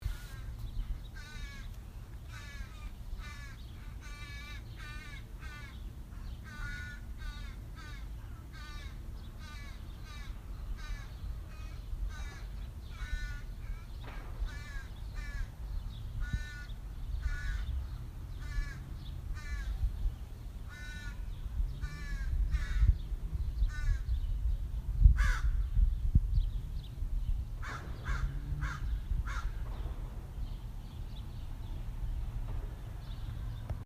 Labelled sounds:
American Crow (Corvus brachyrhynchos)
- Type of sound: begging call
- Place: Yerington, Lyon County, Nevada, United States
- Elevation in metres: 1300
- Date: 2016-06-17 10:00